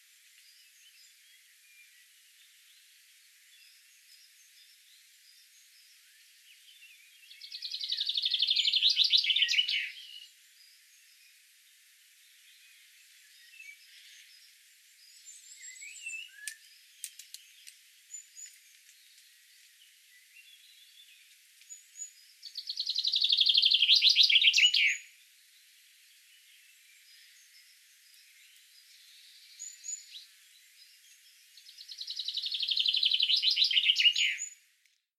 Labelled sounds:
Common Chaffinch (Fringilla coelebs)
- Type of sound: song